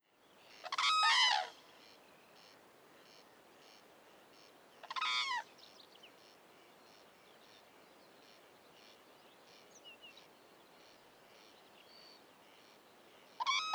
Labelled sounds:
Common Crane (Grus grus)
- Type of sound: call
- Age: adult
- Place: Tõõrakõrve, Tapa, Lääne-Viru maakond, Estonia
- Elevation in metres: 90
- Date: 2021-06-28 05:00